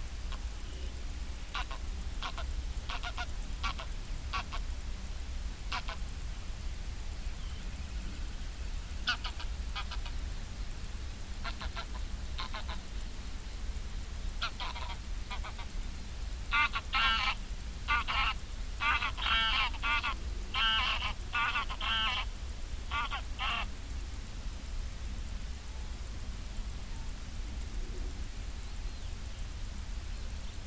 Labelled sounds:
Greylag Goose (Anser anser)
- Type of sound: flight call